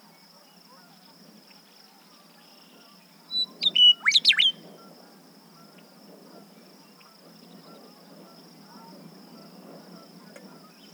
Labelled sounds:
Western Meadowlark (Sturnella neglecta)
- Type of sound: song